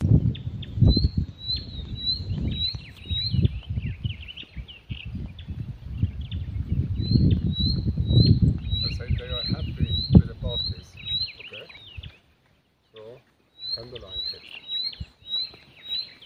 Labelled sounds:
Eastern Black-headed Batis (Batis minor)
- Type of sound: song
- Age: adult
- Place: Zange Gate, Mkomazi NP, Tanzania
- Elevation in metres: 1000
- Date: 2022-11-16 8:36